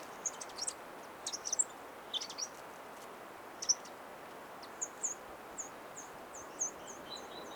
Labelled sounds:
Giant Conebill (Conirostrum binghami)
- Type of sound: call
- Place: Laguna de Llanganuco, Cordillera Blanca, Peru
- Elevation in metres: 3800
- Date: 2018-03-13 16:00